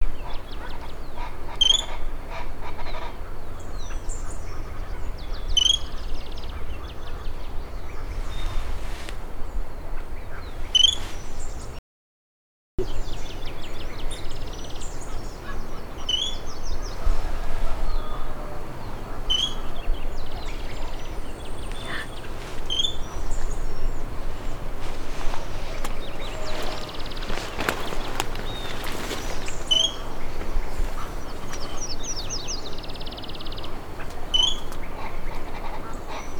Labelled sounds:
Scale-crested Pygmy Tyrant (Lophotriccus pileatus)
- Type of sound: song
- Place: Reserva Natural Los Ariscos, Pitalito, Huila, Colombia
- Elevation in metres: 1900
- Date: 2019-06-16 07:58